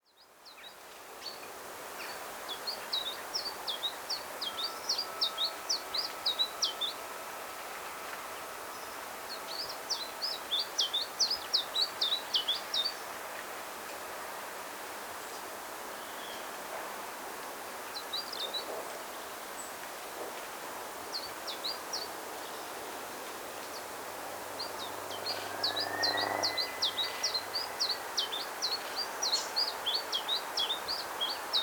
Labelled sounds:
Common Chiffchaff (Phylloscopus collybita)
- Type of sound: song
- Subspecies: tristis
- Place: Knokke-Heist, West Flanders, Flanders, Belgium
- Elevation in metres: 0
- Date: 2021-11-03 11:00